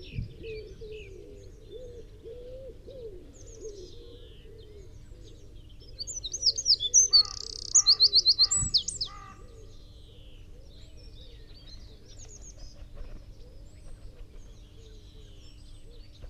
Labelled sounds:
Eurasian Wren (Troglodytes troglodytes)
- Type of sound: song